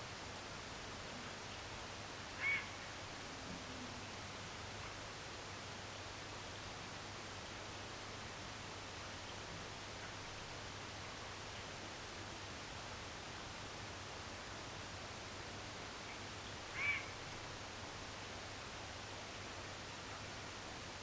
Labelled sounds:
Grey Heron (Ardea cinerea)
- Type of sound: nocturnal flight call